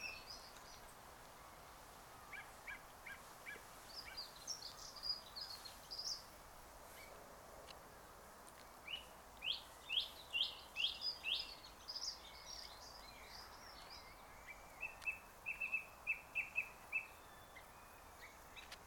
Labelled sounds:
Song Thrush (Turdus philomelos)